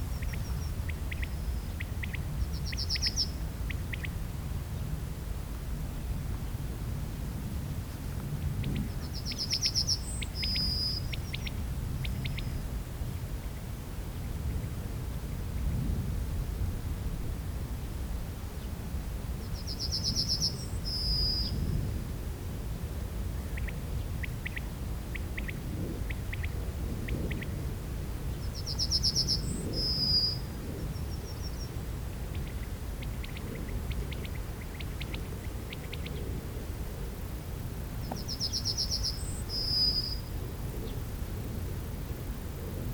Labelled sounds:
Common Quail (Coturnix coturnix)
- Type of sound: song